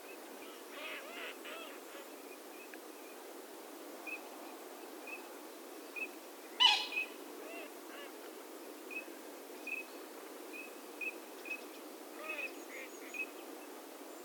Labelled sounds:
Eurasian Teal (Anas crecca)
- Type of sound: call